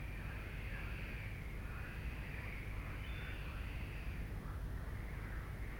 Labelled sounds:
Water Rail (Rallus aquaticus)
- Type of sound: nocturnal flight call
- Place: Bodegraven, Bodegraven-Reeuwijk, Zuid-Holland, Netherlands
- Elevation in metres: 0
- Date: 2020-06-25 02:23